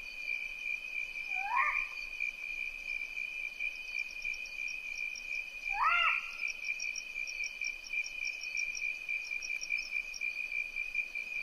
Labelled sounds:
Little Owl (Athene noctua)